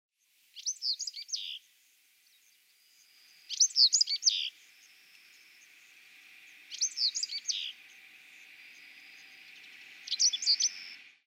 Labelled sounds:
Straw-tailed Whydah (Vidua fischeri)
- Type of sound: song
- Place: West of Negele, Ethiopia
- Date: 2015-12-13 18:00